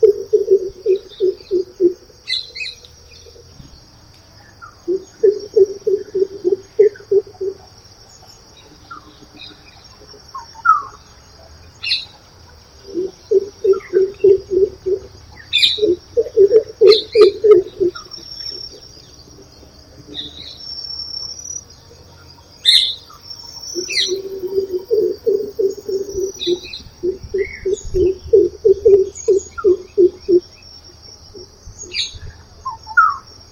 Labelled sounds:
Greater Coucal (Centropus sinensis)
- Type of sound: call